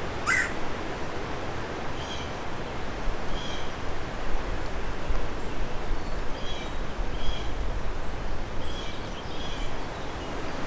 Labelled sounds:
Red-headed Woodpecker (Melanerpes erythrocephalus)
- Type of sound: call